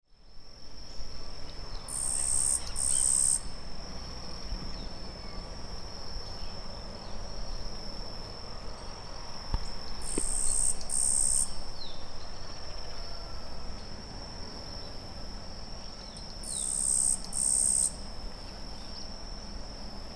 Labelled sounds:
Yellow-browed Sparrow (Ammodramus aurifrons)
- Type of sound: song
- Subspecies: aurifrons
- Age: adult
- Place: Tundayme (Valle del Quimi), El Pangui, Zamora Chinchipe, Ecuador
- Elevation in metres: 1000
- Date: 2021-06-15 09:30